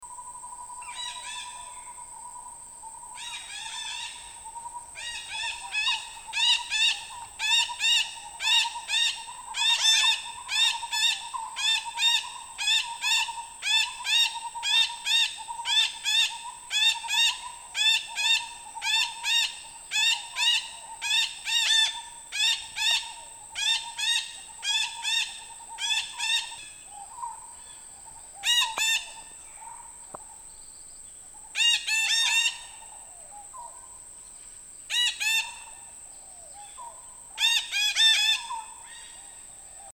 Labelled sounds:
Red-breasted Parakeet (Psittacula alexandri)
- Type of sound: call
- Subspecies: fasciata
- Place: Sangkrous Preychheu Community Forest, Cambodia
- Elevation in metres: 60
- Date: 2010-11-13 10:15